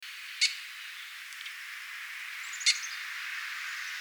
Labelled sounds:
Cooper's Hawk (Accipiter cooperii)
- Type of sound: call
- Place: Main St & Spruce St (near Louisville), Boulder County, Colorado, United States
- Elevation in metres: 1600
- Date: 2015-03-13 09:59
- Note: A Cooper's Hawk atop a tall cottonwood along busy Via Appia